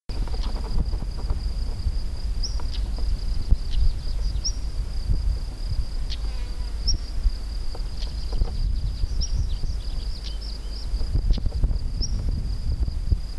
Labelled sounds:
European Stonechat (Saxicola rubicola)
- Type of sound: alarm call
- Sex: male
- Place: Parentis-en-Born, Landes forest, Aquitaine, France
- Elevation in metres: 40
- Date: 2016-06-02 10:30
- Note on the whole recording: An adult male in breeding plumage was calling from treetop in a plantation of young pines and changing of perch while calling as we were walking on the nearby track. Some wind in background